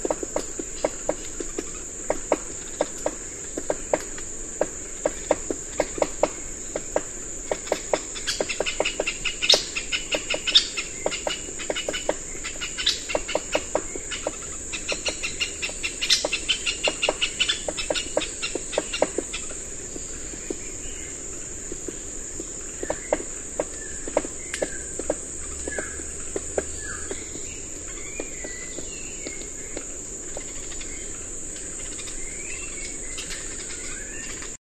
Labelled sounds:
Orange-backed Woodpecker (Reinwardtipicus validus)
- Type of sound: call